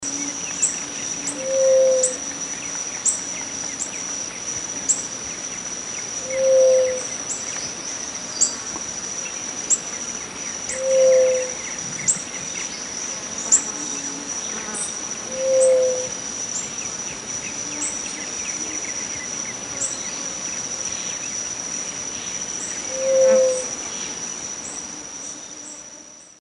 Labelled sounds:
Grey-fronted Dove (Leptotila rufaxilla)
- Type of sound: song
- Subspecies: rufaxilla
- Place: Altos, Piaui, Brazil
- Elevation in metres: 100
- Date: 1998-03-07 08:40
- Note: IBAMA reserve. Humid forest